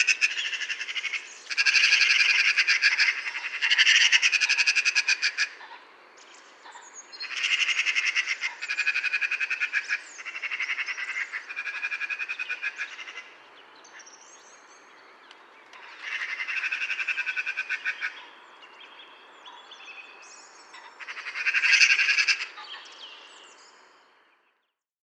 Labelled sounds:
Eurasian Magpie (Pica pica)